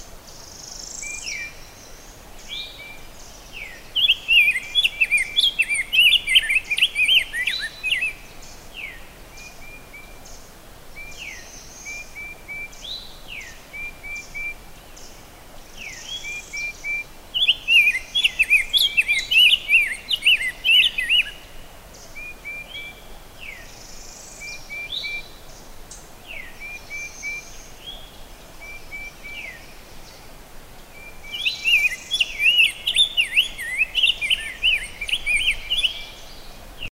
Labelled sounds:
Rose-breasted Grosbeak (Pheucticus ludovicianus)
- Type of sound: song